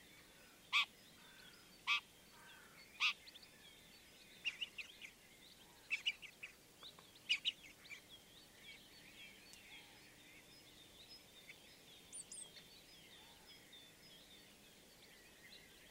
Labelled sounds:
Red-backed Shrike (Lanius collurio)